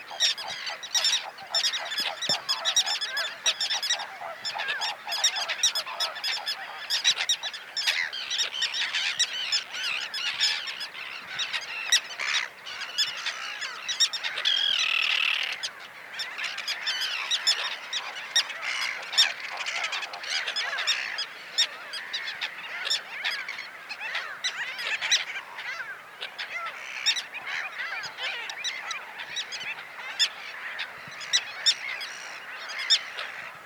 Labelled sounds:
Common Tern (Sterna hirundo)
- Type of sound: call, flight call
- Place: Lansargues, Hérault, Occitanie, France
- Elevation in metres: 0
- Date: 2017-06-11 06:30